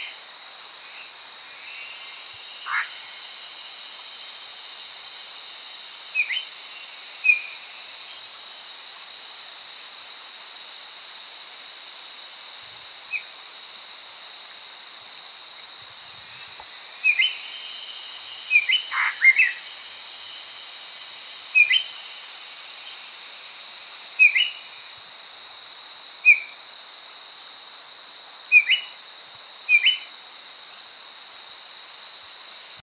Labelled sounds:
Sri Lanka Drongo (Dicrurus lophorinus)
- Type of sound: song